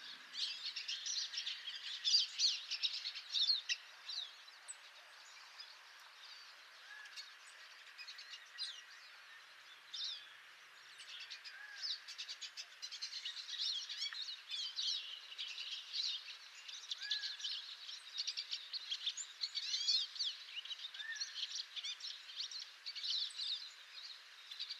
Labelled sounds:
Pine Siskin (Spinus pinus)